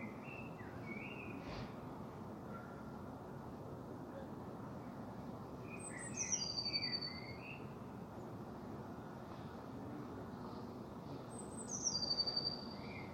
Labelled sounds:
Eurasian Blue Tit (Cyanistes caeruleus)